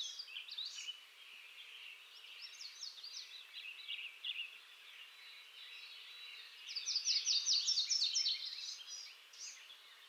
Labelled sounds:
Virginia's Warbler (Leiothlypis virginiae)
- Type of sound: song